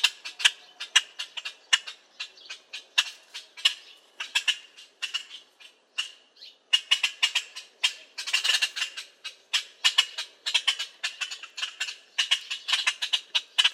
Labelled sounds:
Great-tailed Grackle (Quiscalus mexicanus)